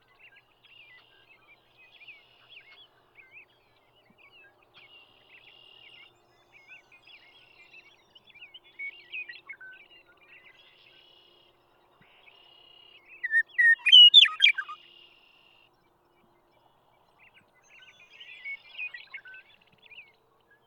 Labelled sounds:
Western Meadowlark (Sturnella neglecta)
- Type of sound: song